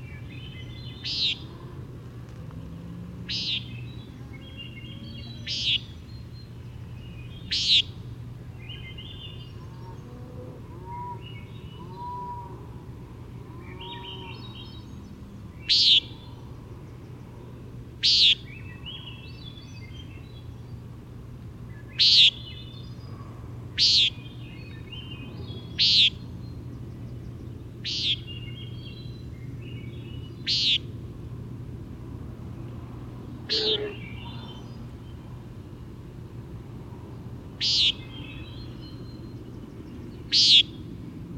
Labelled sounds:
Common Nighthawk (Chordeiles minor)